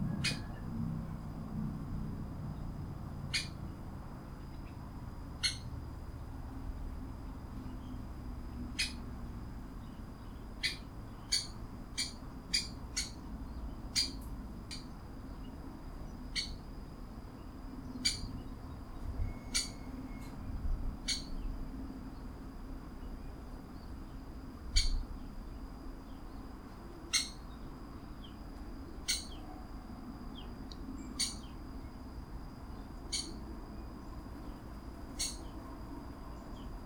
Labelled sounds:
Freckle-breasted Woodpecker (Dendrocopos analis)
- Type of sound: call
- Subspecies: longipennis
- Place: Tambon Tha Phon, Amphoe Mueang Phetchabun, Chang Wat Phetchabun, Thailand
- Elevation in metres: 140
- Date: 2020-05-23 14:00